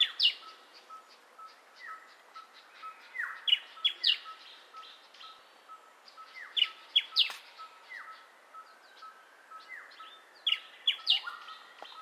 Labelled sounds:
Grey Sunbird (Cyanomitra veroxii)
- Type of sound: call